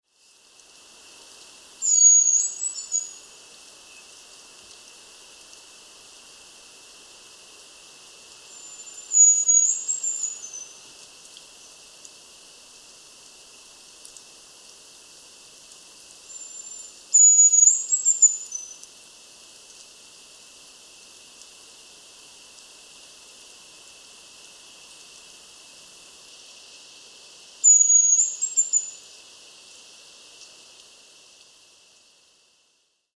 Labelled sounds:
Hazel Grouse (Tetrastes bonasia)
- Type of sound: song
- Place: Stora Björktjärnen, Sweden
- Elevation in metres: 200
- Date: 2022-02-07 15:00
- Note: A second bird can be heard